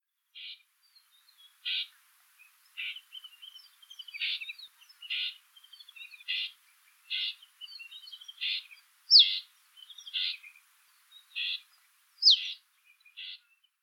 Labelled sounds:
Common Whitethroat (Curruca communis)
- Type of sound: alarm call
- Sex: female
- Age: adult
- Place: JB Marks Local Municipality, Southern DC, North West, South Africa
- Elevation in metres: 1500
- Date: 2020-03-05 17:00
- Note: Bird calling from low koppie with scattered thorn trees. Call shortened and noise removed